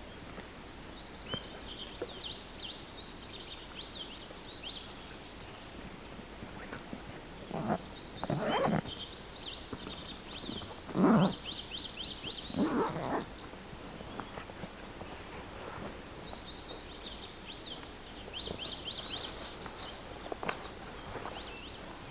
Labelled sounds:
Olive-backed Pipit (Anthus hodgsoni)
- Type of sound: song